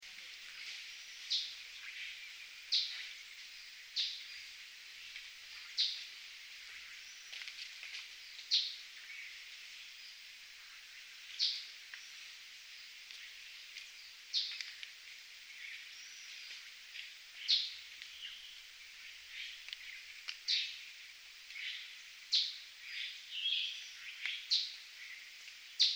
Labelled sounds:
Ruby-crowned Tanager (Tachyphonus coronatus)
- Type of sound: call
- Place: Fazenda Rio Vermelho, Rio Bonito, RJ, Brazil
- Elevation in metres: 80
- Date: 2020-08-02 08:04